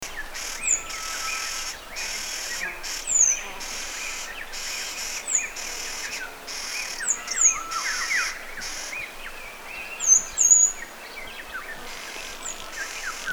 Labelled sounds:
White-breasted Cuckooshrike (Ceblepyris pectoralis)
- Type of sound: call
- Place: Dzalanyama Forest Reserve, southern access road, Central Region, Malawi
- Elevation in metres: 1200
- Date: 2015-11-26 12:45
- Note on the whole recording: High-pitched calls. Same pair as on XC298425